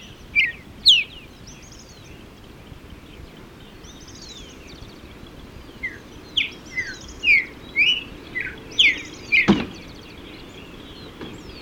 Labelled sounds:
Streaked Saltator (Saltator striatipectus)
- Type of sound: song